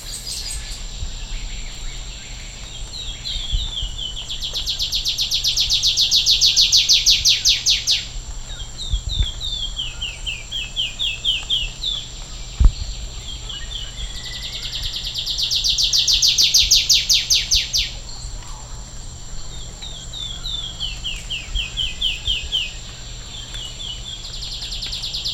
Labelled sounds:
Buff-rumped Warbler (Myiothlypis fulvicauda)
- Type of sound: song